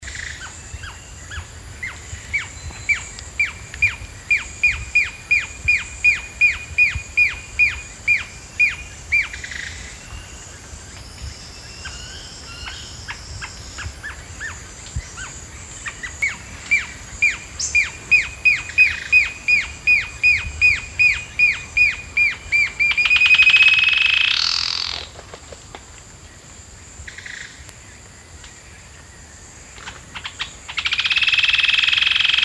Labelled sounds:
Yellow-billed Jacamar (Galbula albirostris)
- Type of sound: call, song
- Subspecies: chalcocephala
- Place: Orellana: 'Maxus' road km 37 (27 km SSE Pompeya), Ecuador
- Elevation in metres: 250
- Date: 1994-11-04 8:34